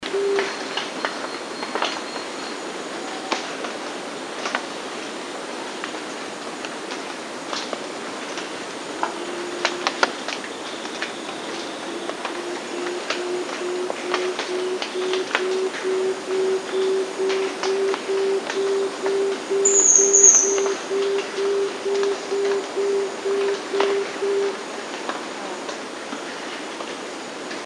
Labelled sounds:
Stephan's Emerald Dove (Chalcophaps stephani)
- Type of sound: song
- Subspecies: mortoni
- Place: near Hambere, Kolombangara, New Georgia Group, Western Province, Solomon Islands
- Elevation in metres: 10
- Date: 2015-09-08 08:33